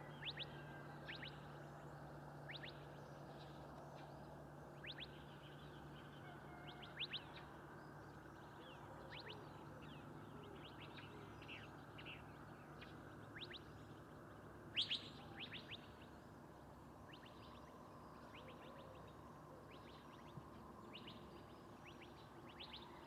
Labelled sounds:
Curve-billed Thrasher (Toxostoma curvirostre)
- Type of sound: call